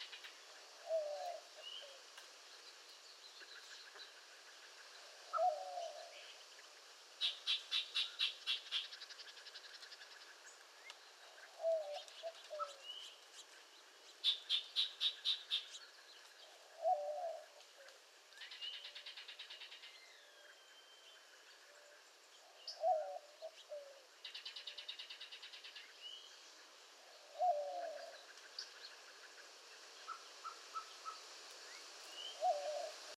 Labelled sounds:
White-winged Dove (Zenaida asiatica)
- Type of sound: song